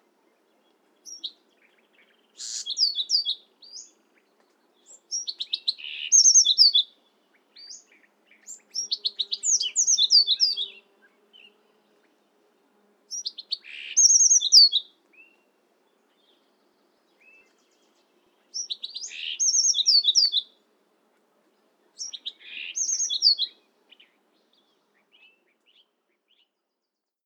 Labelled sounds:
Bewick's Wren (Thryomanes bewickii)
- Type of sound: song